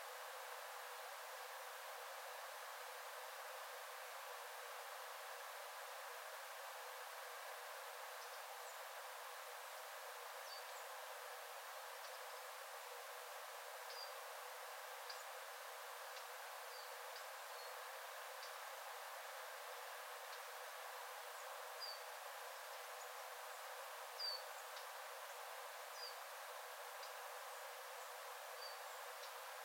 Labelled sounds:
Coal Tit (Periparus ater)
- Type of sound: call